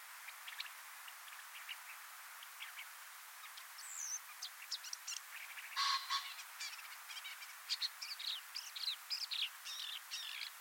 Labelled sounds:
Red-backed Shrike (Lanius collurio)
- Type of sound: song